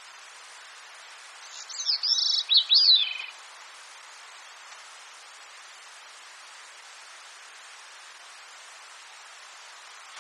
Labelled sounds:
Grey-cheeked Thrush (Catharus minimus)
- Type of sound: song